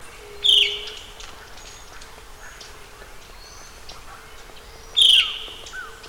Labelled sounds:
Boat-billed Flycatcher (Megarynchus pitangua)
- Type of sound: call
- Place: Pluma Hidalgo, Oaxaca, Mexico
- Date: 2001-03-14 09:00
- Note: ID certainty 100%. (Archiv. tape 122 side B track 13 seq. B)